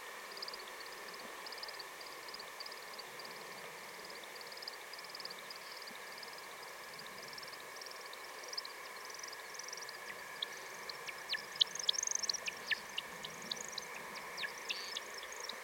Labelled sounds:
American Woodcock (Scolopax minor)